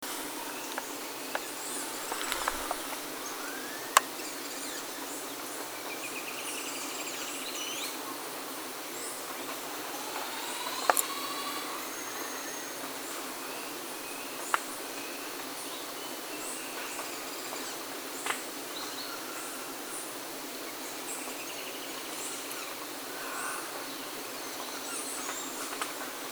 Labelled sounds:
Pink-throated Becard (Pachyramphus minor)
- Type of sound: call
- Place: Purus River, Boca do Acre, State of Amazonas, Brazil
- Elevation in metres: 150
- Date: 2016-05-24 06:30